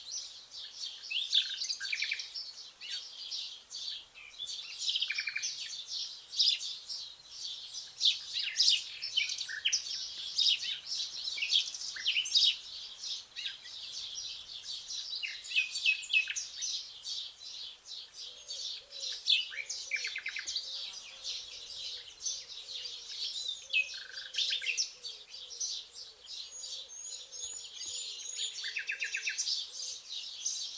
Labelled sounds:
House Sparrow (Passer domesticus)